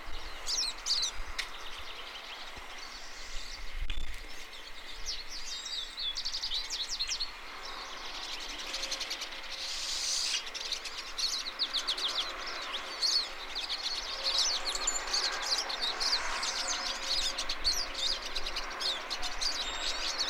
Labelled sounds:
Pine Siskin (Spinus pinus)
- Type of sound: song